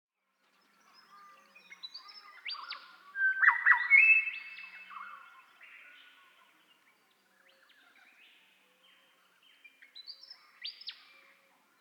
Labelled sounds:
Grey Shrikethrush (Colluricincla harmonica)
- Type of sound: song
- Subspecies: harmonica
- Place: The Pilliga, New South Wales, Australia
- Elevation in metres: 320
- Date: 2020-06-27 08:00